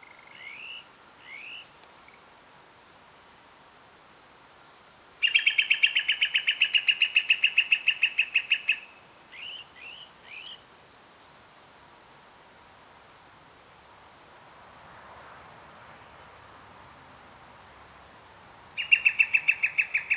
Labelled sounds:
Iberian Green Woodpecker (Picus sharpei)